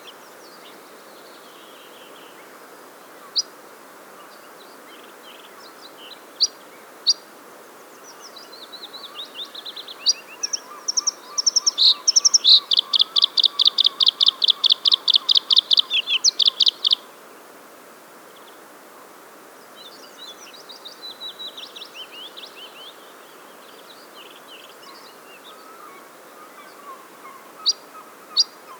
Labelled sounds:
Bluethroat (Luscinia svecica)
- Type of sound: song